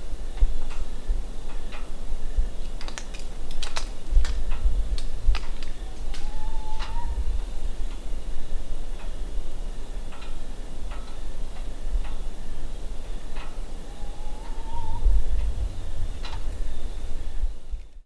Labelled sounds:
Northern Saw-whet Owl (Aegolius acadicus)